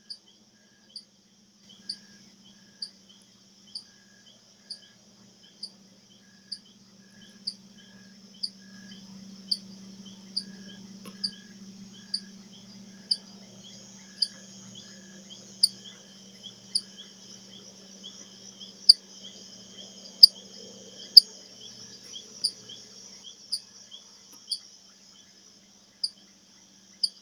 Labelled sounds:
Scissor-tailed Nightjar (Hydropsalis torquata)
- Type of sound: song